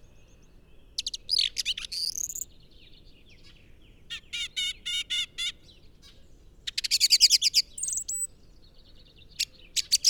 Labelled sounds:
Song Thrush (Turdus philomelos)